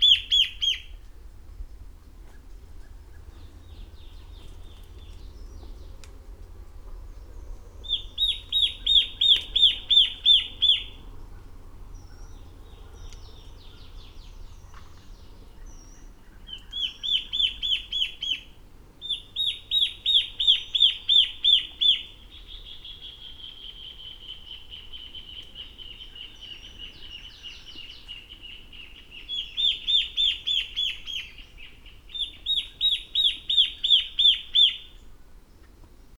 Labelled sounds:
Slender Antbird (Rhopornis ardesiacus)
- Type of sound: song